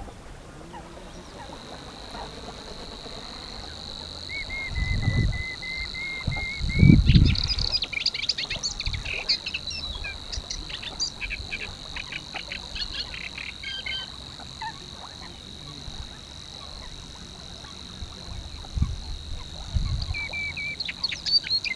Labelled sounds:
Moustached Warbler (Acrocephalus melanopogon)
- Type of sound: song